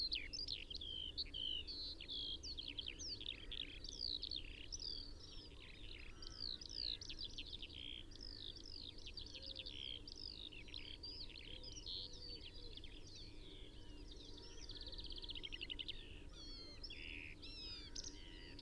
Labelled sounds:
Eurasian Skylark (Alauda arvensis)
- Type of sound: song
- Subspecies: arvensis
- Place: Ryedale District (near West Lutton), North Yorkshire, England, United Kingdom
- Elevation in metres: 110
- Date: 2020-06-01 07:23